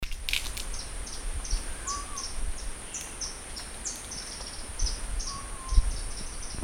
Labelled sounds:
Pygmy Longbill (Oedistoma pygmaeum)
- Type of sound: song
- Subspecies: pygmaeum
- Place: Kota Waisai, Kabupaten Raja Ampat, Papua Barat, Indonesia
- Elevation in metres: 30
- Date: 2018-10-28 11:30